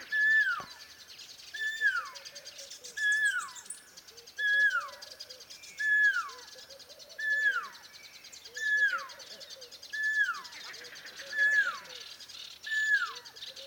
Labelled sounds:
Pearl-spotted Owlet (Glaucidium perlatum)
- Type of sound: call
- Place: Lake Baringo, Kenya
- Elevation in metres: 970
- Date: 2023-04-09 17:30